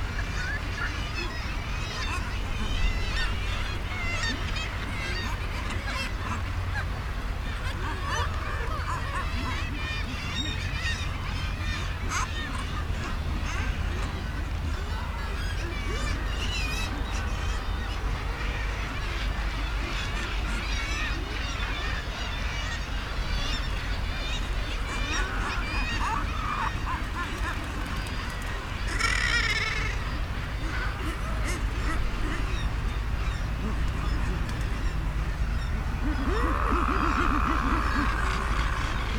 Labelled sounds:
Common Murre (Uria aalge)
- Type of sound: call